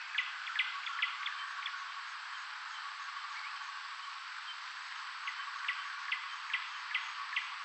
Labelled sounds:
Green-backed Camaroptera (Camaroptera brachyura)
- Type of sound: call
- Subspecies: pileata
- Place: Unguja Ukuu (western part of Jozani NP_rarely visited_includes birds from just outside the forest), Tanzania
- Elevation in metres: 35
- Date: 2021-01-22 08:17